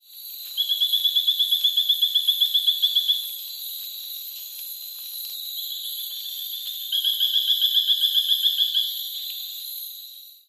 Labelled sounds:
Fry's Frog (Austrochaperina fryi)
- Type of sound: advertisement call
- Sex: male
- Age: adult
- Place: Jindalba Boardwalk (near Cow Bay), Douglas Shire, Queensland, Australia
- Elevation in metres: 90
- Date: 2015-01-03 21:09